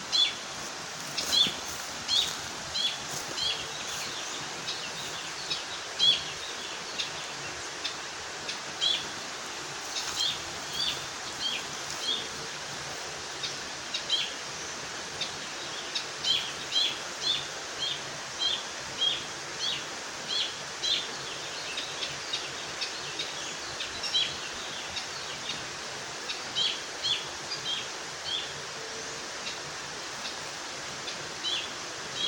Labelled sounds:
Red-crowned Ant Tanager (Habia rubica)
- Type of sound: call